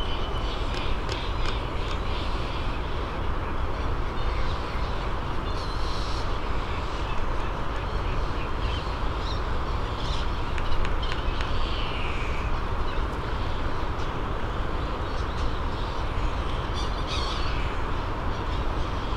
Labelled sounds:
Bonin Petrel (Pterodroma hypoleuca)